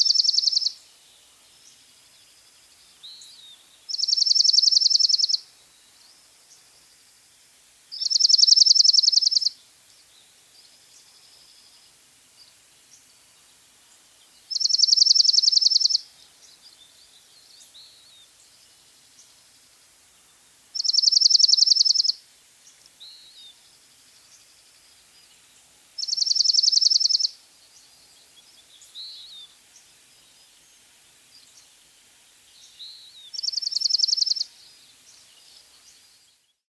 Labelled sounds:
Dark-eyed Junco (Junco hyemalis)
- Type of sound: song